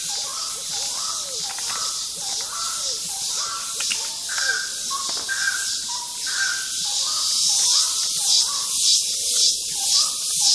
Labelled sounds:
Grey-cowled Wood Rail (Aramides cajaneus)
- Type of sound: song